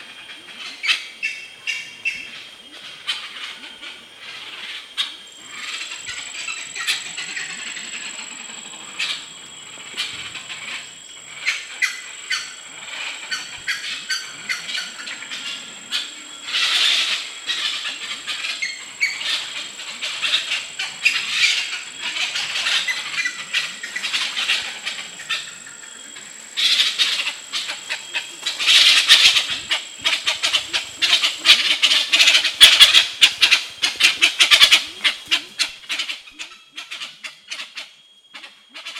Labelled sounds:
Dark-winged Trumpeter (Psophia viridis)
- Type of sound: alarm call